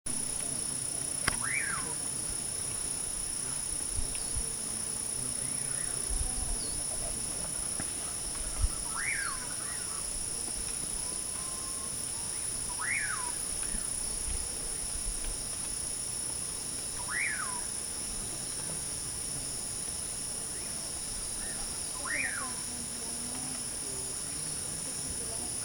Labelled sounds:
Pauraque (Nyctidromus albicollis)
- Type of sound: song
- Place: Puerto Lopez, Meta, Colombia
- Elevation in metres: 170
- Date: 2013-03-05 17:00